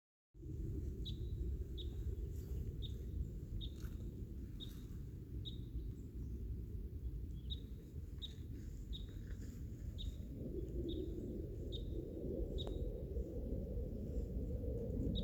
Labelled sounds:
Red Crossbill (Loxia curvirostra)
- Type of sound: call
- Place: Spezzano della Sila, Province of Cosenza, Calabria, Italy
- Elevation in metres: 1500
- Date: 2021-11-24 10:36